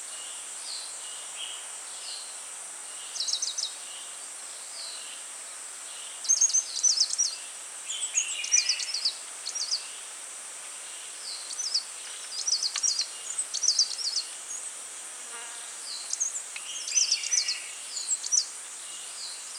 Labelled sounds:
Fire-capped Tit (Cephalopyrus flammiceps)